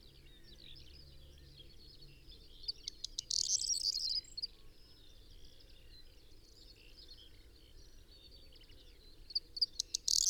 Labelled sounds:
Corn Bunting (Emberiza calandra)
- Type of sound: song